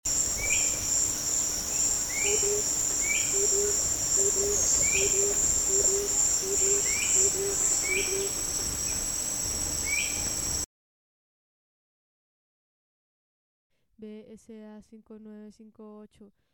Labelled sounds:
Gilded Barbet (Capito auratus)
- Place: PNN Chiribiquete, cunaré- Amú, Colombia
- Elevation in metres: 350
- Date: 2001-01-02